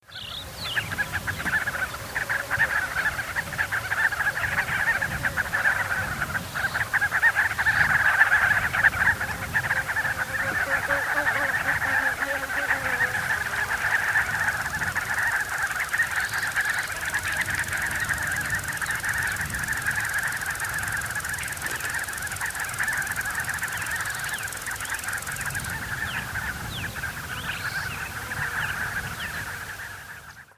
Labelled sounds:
Crowned Sandgrouse (Pterocles coronatus)
- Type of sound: call
- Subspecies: atratus
- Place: Hormozgan Province, Iran
- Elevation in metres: 200
- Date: 2019-04-29 09:30